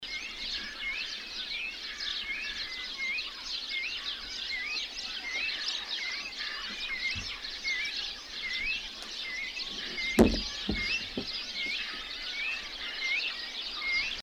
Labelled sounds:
Great Cormorant (Phalacrocorax carbo)
- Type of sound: begging call
- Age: nestling
- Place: Ervedal, Avis, Portalegre, Portugal
- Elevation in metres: 200
- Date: 2020-05-05 18:00
- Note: Recorded from a kayak. Noise from Passer sp. (Passer hispaniolensis) colony. Editing: High-pass filter, some amplification. Equipment: Olympus WS-822 LS-12 digital recorder with Audio-Technica ATR 6550 shotgun